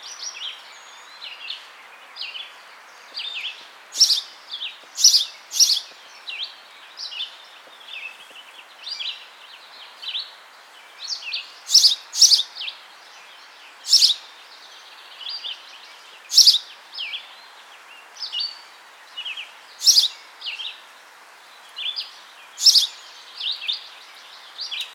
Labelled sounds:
House Sparrow (Passer domesticus)
- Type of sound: song